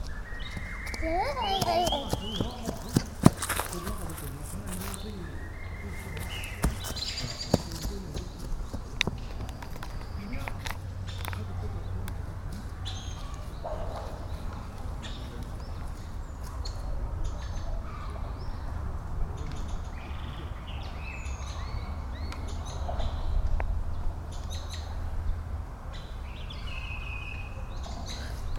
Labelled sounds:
Chinese Blackbird (Turdus mandarinus)
- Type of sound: song